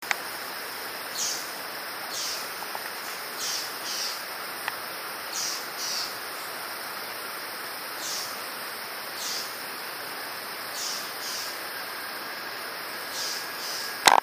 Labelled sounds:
Star-throated Antwren (Rhopias gularis)
- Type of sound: song
- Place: PN Aparados da Serra, Praia Grande, SC, Brazil
- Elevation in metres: 200
- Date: 2017-03-22 08:30